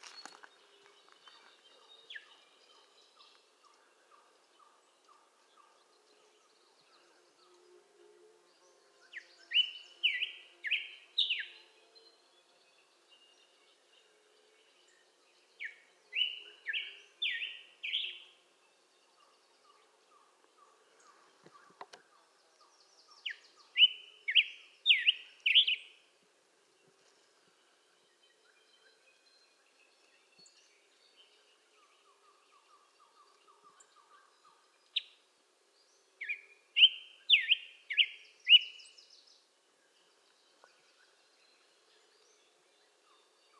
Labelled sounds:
Hepatic Tanager (Piranga hepatica)